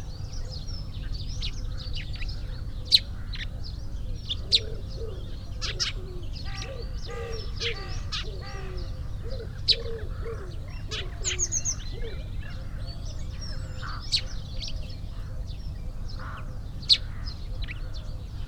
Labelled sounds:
Eurasian Tree Sparrow (Passer montanus)
- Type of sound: call